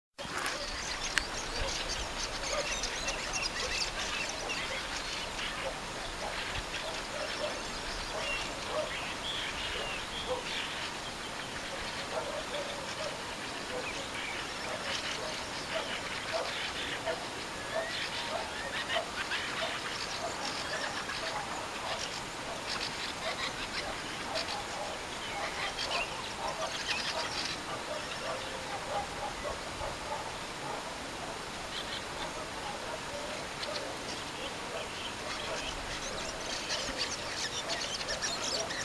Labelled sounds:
Fieldfare (Turdus pilaris)
- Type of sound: song
- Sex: male
- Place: Toky, Pidvolochys'kyi district, Ternopil's'ka oblast, Ukraine
- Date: 2019-03-31 19:39